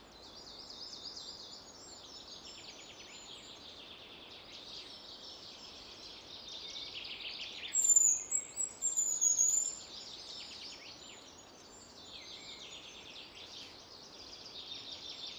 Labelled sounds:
Hazel Grouse (Tetrastes bonasia)
- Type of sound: song